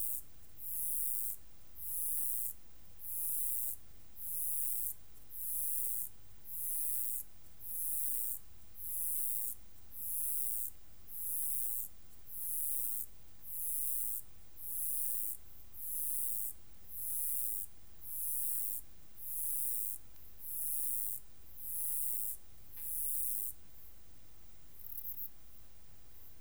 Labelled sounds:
Rough Saddle Bush-cricket (Uromenus rugosicollis)
- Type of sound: calling song
- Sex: male
- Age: adult
- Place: Pyrenees-Orien., Canigou (an der Auffahrt), France
- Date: 1984-08-27
- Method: studio recording
- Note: Filename: urru8401_125.wav; light: position-detection lamp; tape no.: R84-6; in Plastikaefig aufgenommen